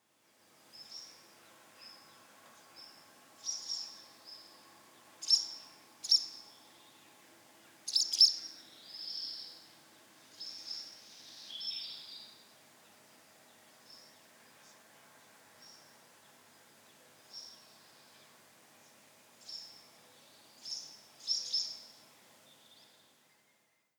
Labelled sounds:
Barn Swallow (Hirundo rustica)
- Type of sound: call
- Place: Cordes-sur-Ciel, Tarn, Occitanie, France
- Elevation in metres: 280
- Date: 2020-04-04 07:25